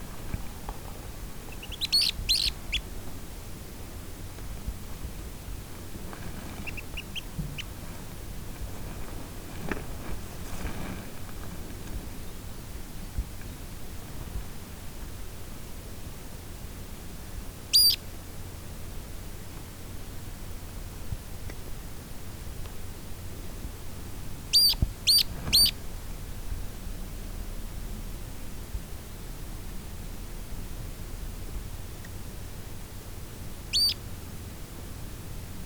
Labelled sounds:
Straight-billed Earthcreeper (Ochetorhynchus ruficaudus)
- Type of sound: call
- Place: Sajama NP, Oruro, BO, Bolivia
- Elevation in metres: 4300
- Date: 2005-12-08 07:22
- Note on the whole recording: track T580. Habitat: Polylepis. Weather: Clear. Perch height: 2m. Distance to observer: 20m. Id-ed by: Sight. Sex of main vocalizer: ?. Number vocalizing: 1